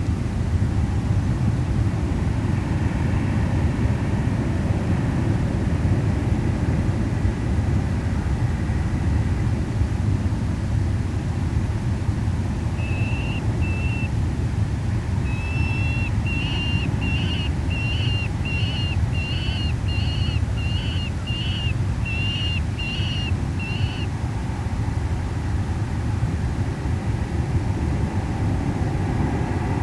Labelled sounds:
Peregrine Falcon (Falco peregrinus)
- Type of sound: flight call